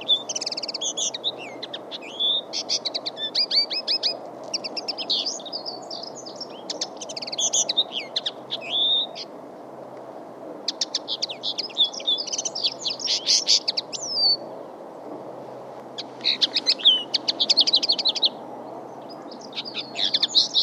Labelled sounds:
Common Linnet (Linaria cannabina)